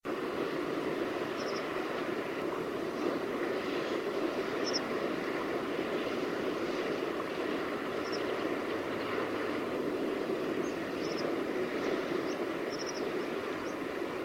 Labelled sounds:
Dunnock (Prunella modularis)
- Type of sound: call
- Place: Landsort, Sweden
- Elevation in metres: 60
- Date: 2012-10-22
- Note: Migrating bird calling overhead